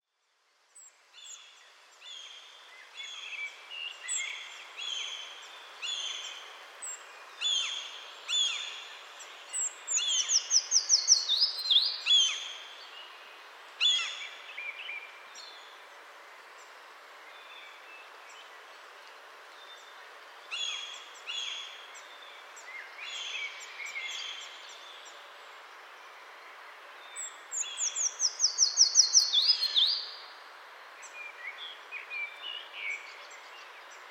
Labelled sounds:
Red-breasted Flycatcher (Ficedula parva)
- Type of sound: song
- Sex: male
- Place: Skogskyrkogården, Stockholm, Sweden
- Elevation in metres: 50
- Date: 2021-06-25 11:30
- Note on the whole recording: Second calender male on breeding territory